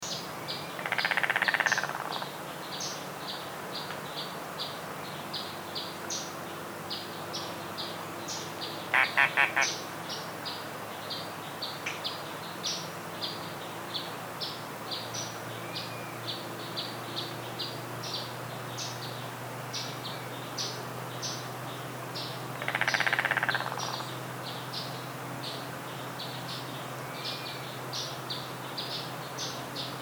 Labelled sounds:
Mangrove Cuckoo (Coccyzus minor)
- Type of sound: call, song
- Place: La Ensenada Lodge, Puntarenas, Costa Rica
- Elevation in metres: 20
- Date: 2019-02-06